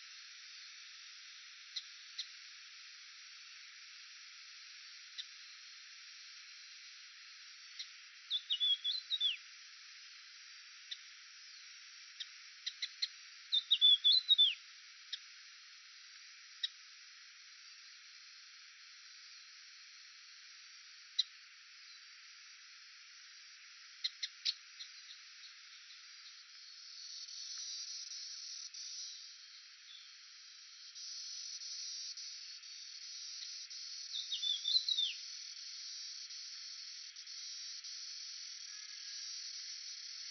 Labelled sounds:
Livingstone's Flycatcher (Erythrocercus livingstonei)